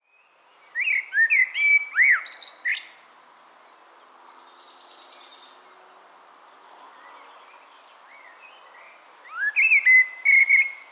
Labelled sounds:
Common Blackbird (Turdus merula)
- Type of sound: song
- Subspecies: merula
- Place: Saint-Vallier-de-Thiey, Alpes-Maritimes, Provence-Alpes-Côte d'Azur, France
- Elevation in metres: 650
- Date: 2016-05-26 19:00
- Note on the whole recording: Same bird as XC324898. High-pass filtered (1000Hz, 12dB)